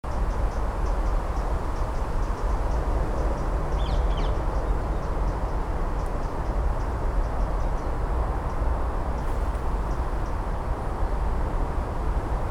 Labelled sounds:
Rose-ringed Parakeet (Psittacula krameri)
- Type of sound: flight call
- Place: Brockholes NR LWT, Lancashire, England, United Kingdom
- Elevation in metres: 40
- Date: 2014-10-20 16:30